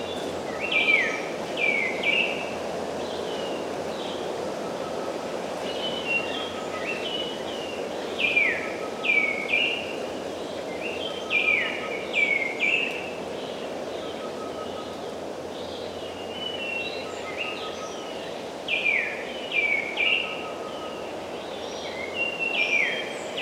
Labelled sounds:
African Emerald Cuckoo (Chrysococcyx cupreus)
- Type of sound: song